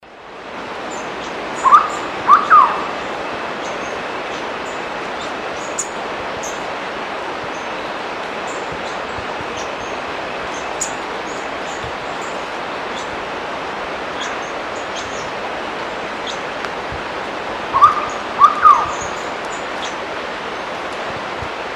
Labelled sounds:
Hooded Berryeater (Carpornis cucullata)
- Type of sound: song
- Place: Serra dos Órgãos National Park - RJ, Brazil
- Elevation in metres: 1100
- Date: 2007-09-08 08:05